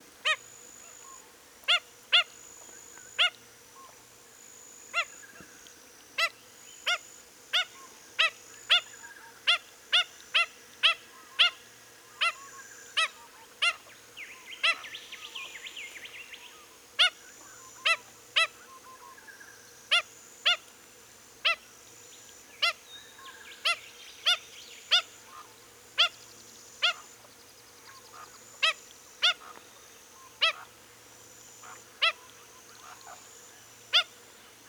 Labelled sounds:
Black-winged Stilt (Himantopus himantopus)
- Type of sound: call
- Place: Mareeba Wetland Reserve, Queensland, Australia
- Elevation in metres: 400
- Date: 2009-09-08 07:45